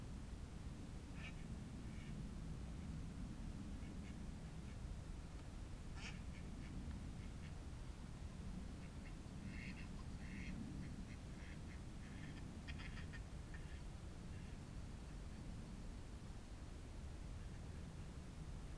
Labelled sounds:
Mallard (Anas platyrhynchos)
- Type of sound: nocturnal flight call
- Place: Leno, Provincia di Brescia, Lombardia, Italy
- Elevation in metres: 70
- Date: 2021-03-29 01:30